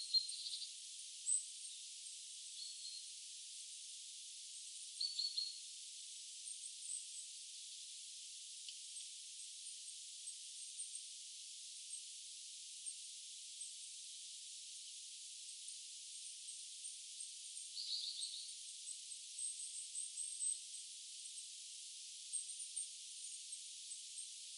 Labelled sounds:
Goldcrest (Regulus regulus)
- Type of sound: call